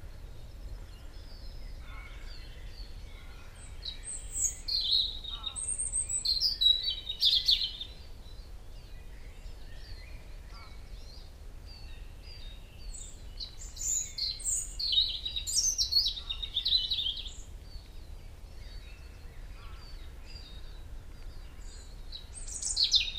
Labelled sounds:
European Robin (Erithacus rubecula)
- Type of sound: song